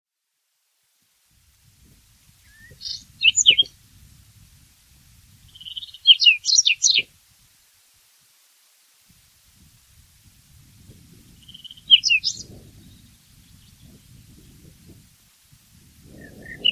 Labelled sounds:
Whinchat (Saxicola rubetra)
- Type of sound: song
- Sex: male
- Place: Bunay, Koprivshtitsa, Sofia Province, Bulgaria
- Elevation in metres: 1400
- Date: 2017-04-28 13:03